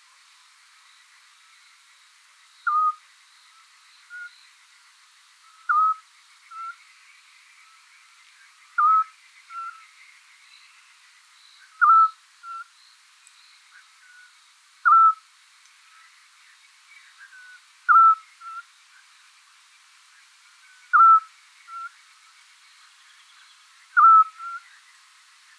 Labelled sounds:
Eurasian Scops Owl (Otus scops)
- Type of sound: song